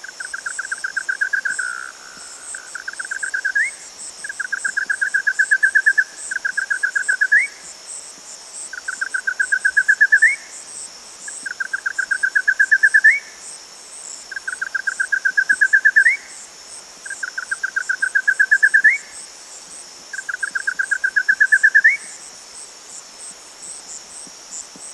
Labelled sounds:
Least Nighthawk (Chordeiles pusillus)
- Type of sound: song